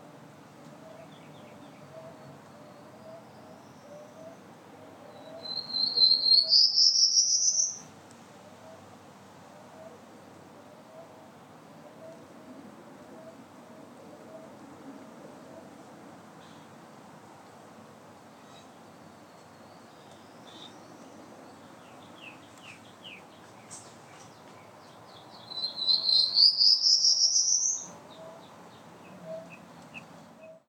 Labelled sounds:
Prairie Warbler (Setophaga discolor)